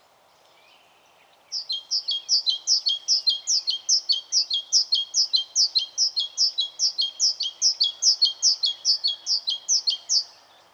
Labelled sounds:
Great Tit (Parus major)
- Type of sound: song